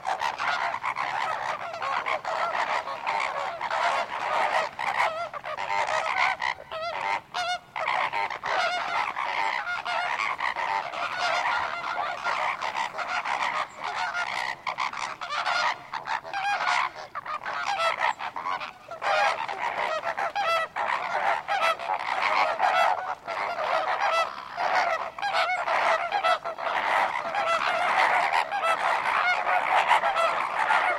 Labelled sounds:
Greater Flamingo (Phoenicopterus roseus)
- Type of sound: call